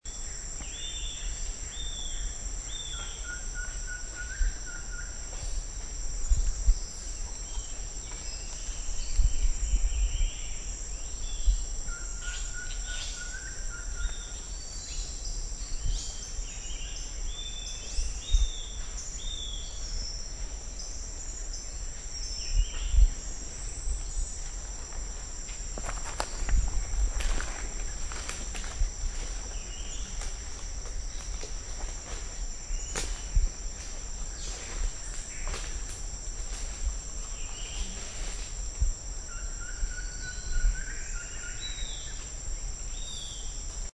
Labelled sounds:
Wing-barred Piprites (Piprites chloris)
- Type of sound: song
- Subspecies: grisescens
- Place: Tucuruí dam, right margin of the lake, state of Pará, Brazil
- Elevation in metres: 70
- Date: 2006-05-18 06:50
- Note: canopy of land forest